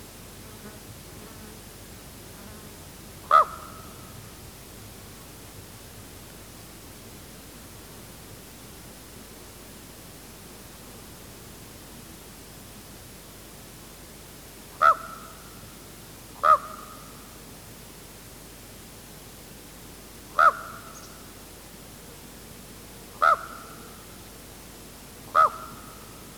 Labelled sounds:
Northern Raven (Corvus corax)
- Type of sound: call